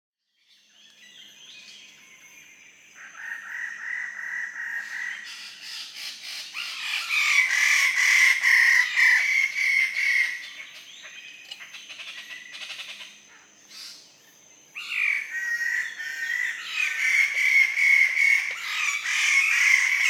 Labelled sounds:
Standardwing (Semioptera wallacii)
- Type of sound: song
- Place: Weda, Central Halmahera, North Maluku, Indonesia
- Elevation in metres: 80
- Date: 2019-08-31 06:30
- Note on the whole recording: Several males at lek